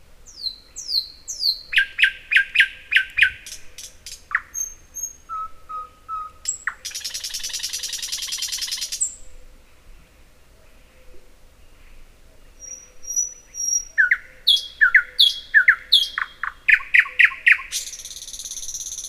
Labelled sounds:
Thrush Nightingale (Luscinia luscinia)
- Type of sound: song